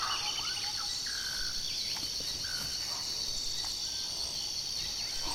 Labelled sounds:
Slaty-headed Tody-Flycatcher (Poecilotriccus sylvia)
- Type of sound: song
- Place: Guaduas, Cundinamarca, Colombia
- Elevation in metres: 1200
- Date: 2017-02-13 06:30
- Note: One individual was heard on forest edge in a dawn chorus . Recording distance was 10 meters